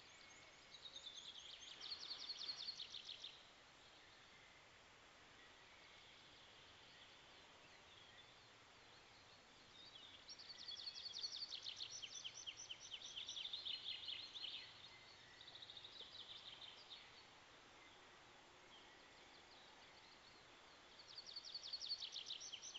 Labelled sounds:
Tree Pipit (Anthus trivialis)
- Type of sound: song